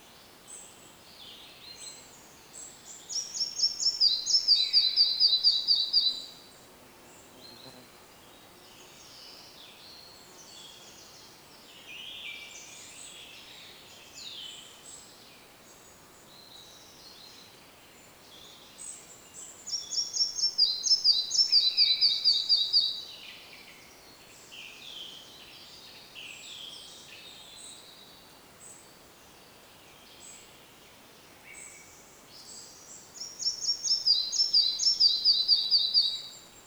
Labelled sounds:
Red-breasted Flycatcher (Ficedula parva)
- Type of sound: song